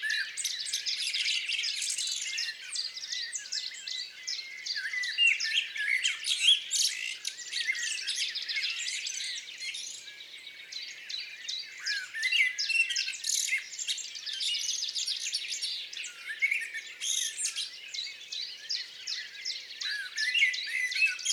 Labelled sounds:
Common Blackbird (Turdus merula)
- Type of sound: song